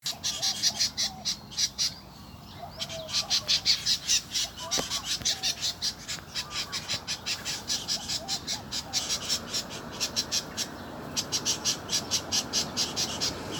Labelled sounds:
Brown Honeyeater (Lichmera indistincta)
- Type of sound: call
- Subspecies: indistincta
- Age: adult
- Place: Nightcliff, Darwin Municipality, Northern Territory, Australia
- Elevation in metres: 10
- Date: 2021-11-18 06:11